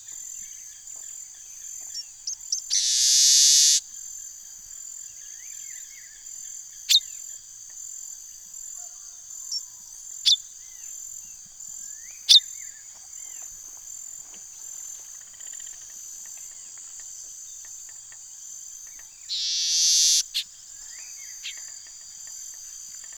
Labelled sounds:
Red-breasted Blackbird (Leistes militaris)